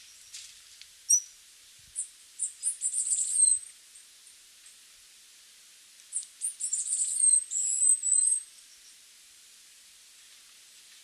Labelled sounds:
Masked Flowerpiercer (Diglossa cyanea)
- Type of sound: song